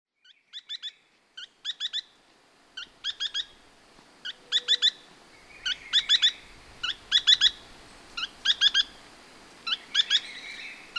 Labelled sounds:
Spix's Spinetail (Synallaxis spixi)
- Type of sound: canto
- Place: Pindobas IV, Conceicao do Castelo-ES, Espírito Santo, Brazil
- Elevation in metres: 1060
- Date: 2017-07-14 11:05